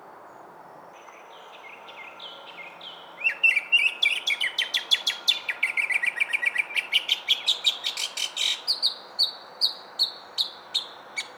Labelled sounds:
Northern Mockingbird (Mimus polyglottos)
- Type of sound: dawn song